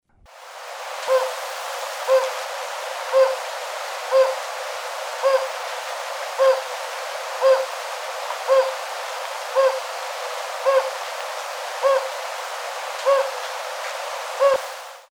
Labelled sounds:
Jocotoco Antpitta (Grallaria ridgelyi)
- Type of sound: song
- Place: Zamora-Chinchipe: Tapichalaca reserve, Quebrada Honda, Ecuador
- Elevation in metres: 2500